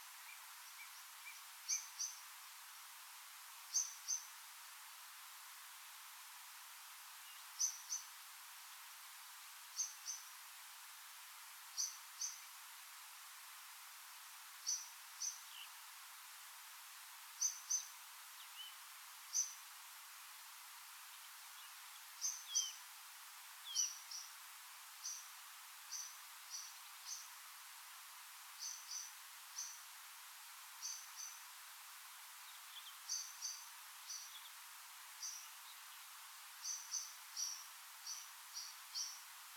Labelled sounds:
Common Blackbird (Turdus merula)